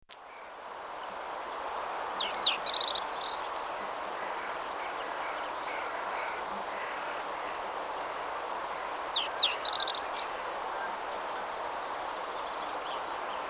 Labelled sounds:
Common Reed Bunting (Emberiza schoeniclus)
- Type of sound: song
- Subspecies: schoeniclus
- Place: Old Woking, Surrey, England, United Kingdom
- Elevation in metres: 20